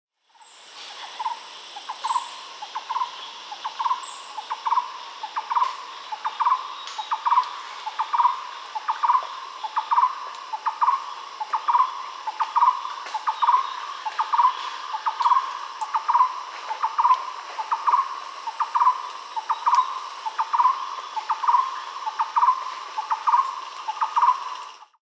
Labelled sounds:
Black-browed Barbet (Psilopogon oorti)
- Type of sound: song
- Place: Fraser's Hill, Pahang, Malaysia
- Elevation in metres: 1200
- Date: 2019-09-12 08:00